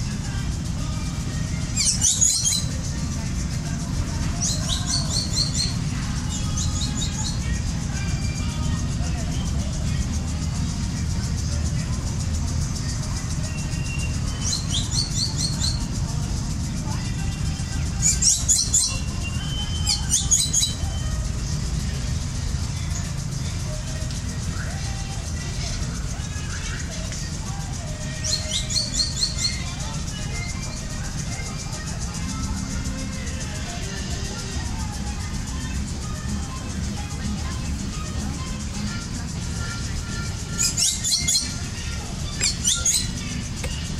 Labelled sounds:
Carib Grackle (Quiscalus lugubris)
- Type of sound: call